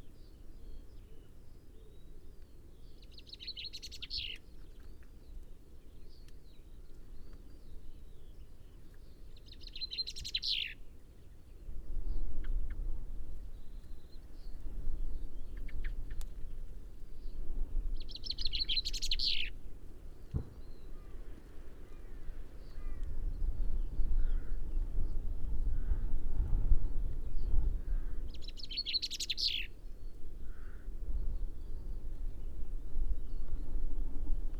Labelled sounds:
Common Chaffinch (Fringilla coelebs)
- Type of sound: song